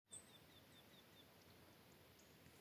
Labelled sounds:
Eurasian Wryneck (Jynx torquilla)
- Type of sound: song
- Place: San Giovanni in Fiore, Province of Cosenza, Calabria, Italy
- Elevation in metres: 700
- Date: 2023-11-16 16:48
- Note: APPENA UDIBILE - VOCALIZZO PER DOCUMENTAZIONE DI PRESENZA SPECIE IN PERIODI/LATITUDINI POCO PROB.-Vetr. disc. - almeno due individui (di cui uno accenno vocalizzo reg. a oltre 100 m in zona poco accessibile)